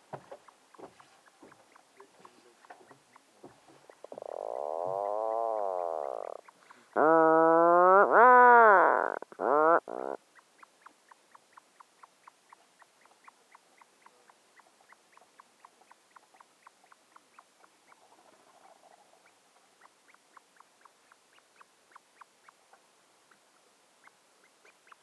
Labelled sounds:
Atlantic Puffin (Fratercula arctica)